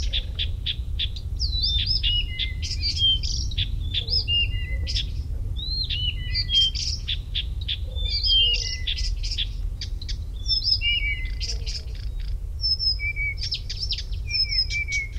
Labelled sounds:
Blyth's Reed Warbler (Acrocephalus dumetorum)